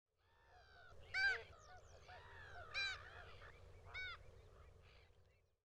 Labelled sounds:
Slender-billed Gull (Chroicocephalus genei)
- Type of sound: flight call
- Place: Salines de Sant Antoni, Delta de l'Ebre, Spain
- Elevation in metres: 0
- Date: 2023-03-23 11:00